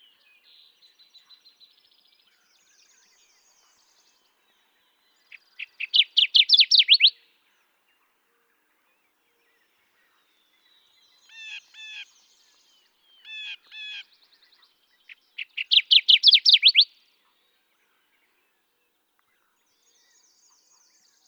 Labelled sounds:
Kirtland's Warbler (Setophaga kirtlandii)
- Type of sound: song